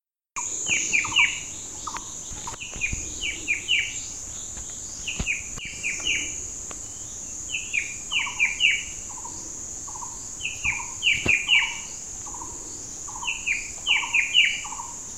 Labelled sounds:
Blyth's Shrike-babbler (Pteruthius aeralatus)
- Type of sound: song
- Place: Doi Phu Kha National Park (near Tambon Phu Kha), Amphoe Pua, Chang Wat Nan, Thailand
- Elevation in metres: 1200
- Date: 2021-02-21 14:30